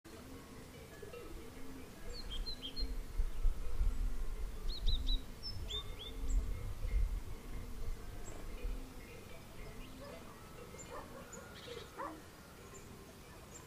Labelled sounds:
Great Tit (Parus major)
- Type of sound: call
- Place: castillo de las guardas, sevilla, andalucía, Spain
- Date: 2014-10-03